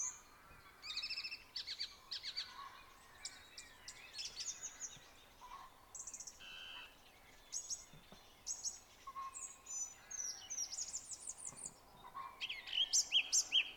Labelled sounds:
Song Thrush (Turdus philomelos)